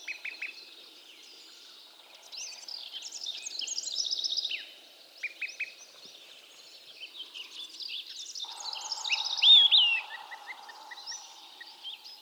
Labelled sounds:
Olive-sided Flycatcher (Contopus cooperi)